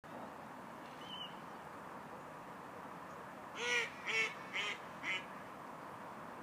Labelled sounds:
Mallard (Anas platyrhynchos)
- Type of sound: call
- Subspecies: platyrhynchos
- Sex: female, male
- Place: Fiume Entella, Lavagna (GE), Italy
- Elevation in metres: 10
- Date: 2016-12-17 11:00
- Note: A group of 10 males and 3 females vocalizing. A male was performing the "grunt-whistle" behavior